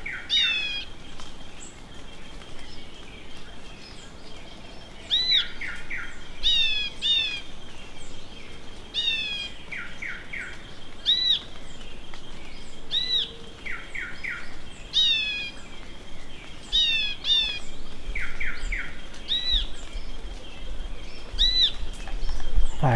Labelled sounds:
Orange-bellied Euphonia (Euphonia xanthogaster)
- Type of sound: song